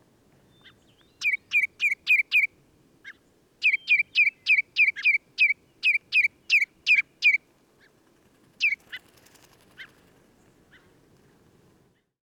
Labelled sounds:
Ruby-crowned Kinglet (Corthylio calendula)
- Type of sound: alarm call